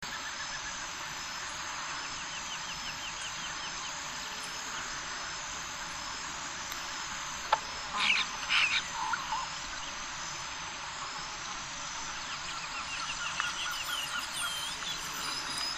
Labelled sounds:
Yellow-cheeked Becard (Pachyramphus xanthogenys)
- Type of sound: song
- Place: Purus River, Boca do Acre, State of Amazonas, Brazil
- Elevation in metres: 150
- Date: 2016-05-24 06:30
- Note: FCF01730 - Fonoteca Casa da Floresta